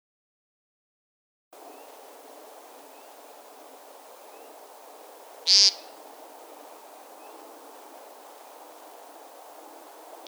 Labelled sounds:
American Woodcock (Scolopax minor)
- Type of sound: call
- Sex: male
- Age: adult
- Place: Ellicott (near Jamestown West), Chautauqua County, New York, United States
- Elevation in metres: 480
- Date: 2023-03-30 20:00
- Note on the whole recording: Habitat: Shrubby field with grassy lanes and wet spots throughout. Scattered trees and a nearby mixed deciduous forest. High Pass Filter Used at 400 hZ, Normalized to -3dB. Background Species: American Robin 34 degrees, light winds, mostly clear skies